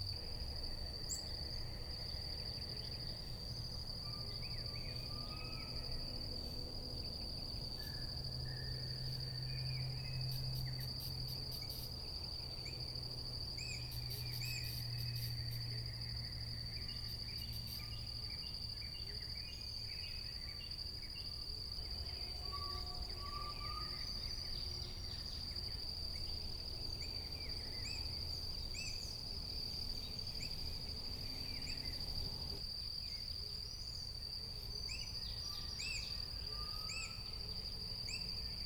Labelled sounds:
Black-and-white Hawk-Eagle (Spizaetus melanoleucus)
- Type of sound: call